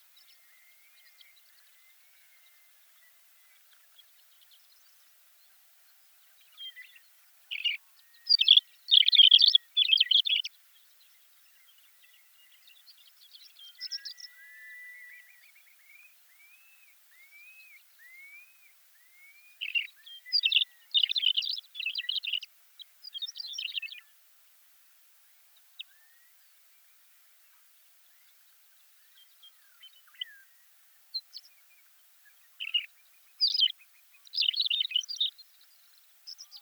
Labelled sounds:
Thick-billed Longspur (Rhynchophanes mccownii)